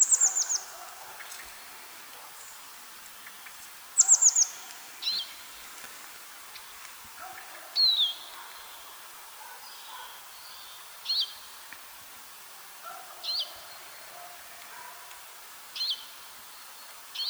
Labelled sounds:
Eurasian Siskin (Spinus spinus)
- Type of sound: aberrant